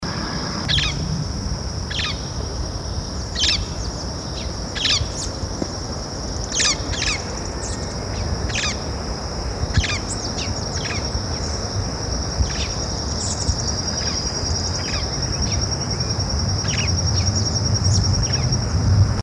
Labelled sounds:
Bronze-winged Parrot (Pionus chalcopterus)
- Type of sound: flight call
- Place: Pichincha: Mindo, Ecuador
- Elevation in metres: 1250
- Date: 1997-12-28 15:00